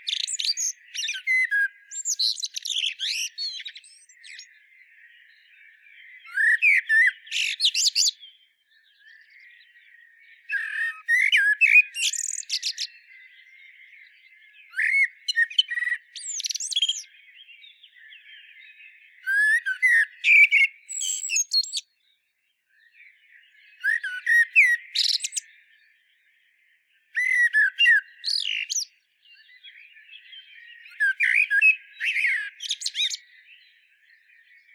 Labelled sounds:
Common Blackbird (Turdus merula)
- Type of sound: song